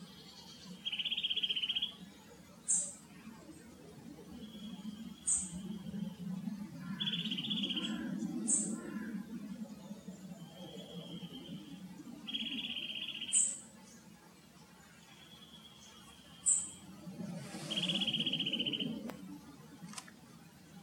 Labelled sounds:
Eurasian Nuthatch (Sitta europaea)
- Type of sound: call
- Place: Teppes de Verbois (near Russin), Genève, Genève, Switzerland
- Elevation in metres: 360
- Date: 2020-09-23 10:00
- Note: Woodland/reedbed edge